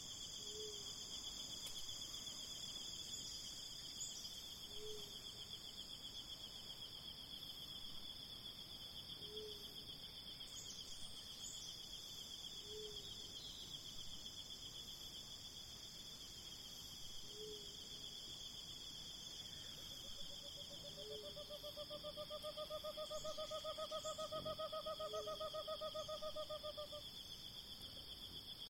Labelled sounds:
Cinnamon Screech Owl (Megascops petersoni)
- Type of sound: song